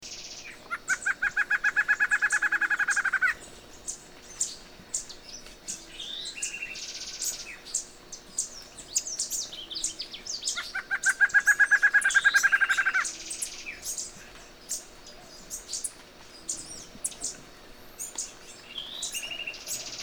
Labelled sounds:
Lined Antshrike (Thamnophilus tenuepunctatus)
- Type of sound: song
- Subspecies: tenuifasciatus
- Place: Wildsumaco, 5km NW Guagua Sumaco, Napo, Ecuador
- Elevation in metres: 1300
- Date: 2011-01-26 08:00
- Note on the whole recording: natural vocalization; song from a male bird that was part of a mixed species flock